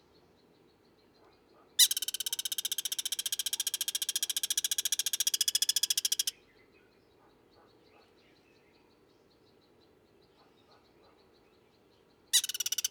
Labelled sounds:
Crested Barbet (Trachyphonus vaillantii)
- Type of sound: song
- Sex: male
- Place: Chisipite, Harare, Zimbabwe
- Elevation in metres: 1500
- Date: 1995-04-03 11:00